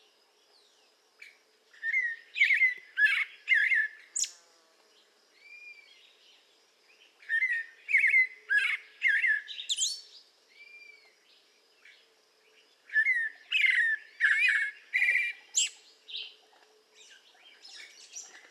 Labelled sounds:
Rufous-backed Thrush (Turdus rufopalliatus)
- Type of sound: song